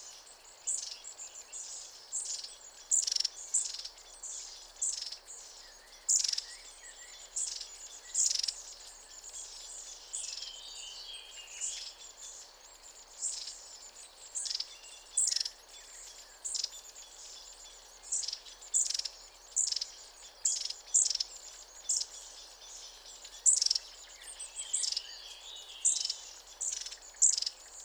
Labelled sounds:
Long-tailed Tit (Aegithalos caudatus)
- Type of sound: call